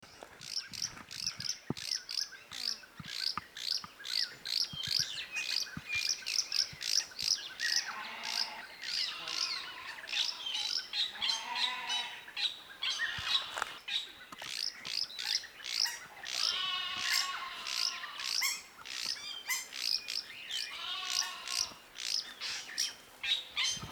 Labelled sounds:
White-crested Helmetshrike (Prionops plumatus)
- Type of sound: call
- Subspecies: cristatus
- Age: adult
- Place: Lake Kamnarok, Baringo County, Kenya
- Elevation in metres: 1065
- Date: 2020-02-24 12:40
- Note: Calls from a small group in Acacia/Balanites woodland